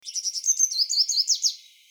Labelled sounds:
Purple Sunbird (Cinnyris asiaticus)
- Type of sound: call, song
- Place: Maem (near Bicholim), North Goa, Goa, India
- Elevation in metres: 30
- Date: 2014-02-05 17:15